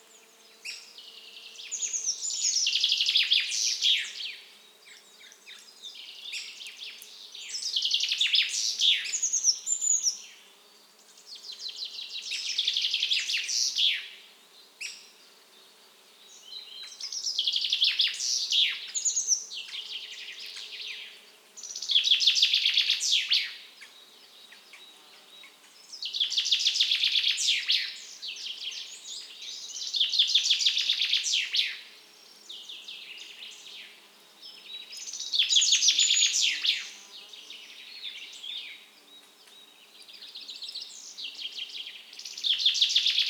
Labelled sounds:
Common Chaffinch (Fringilla coelebs)
- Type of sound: song